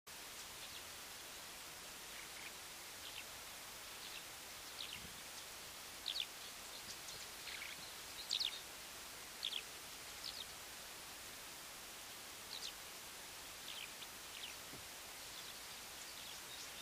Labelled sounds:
Eurasian Skylark (Alauda arvensis)
- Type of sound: flight call
- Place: brazo del este, sevilla, andalucía, Spain
- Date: 2015-11-13